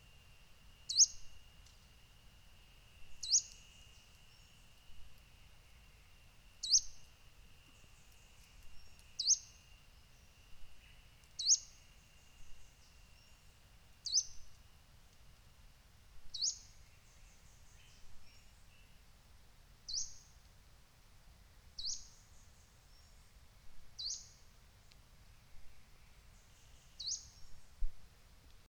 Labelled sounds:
Plain Xenops (Xenops minutus)
- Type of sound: call